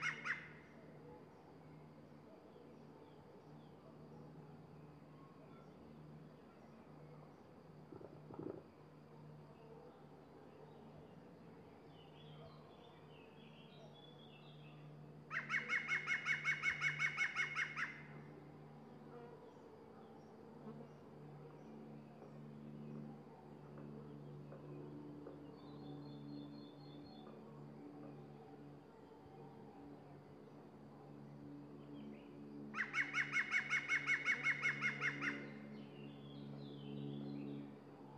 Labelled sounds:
European Green Woodpecker (Picus viridis)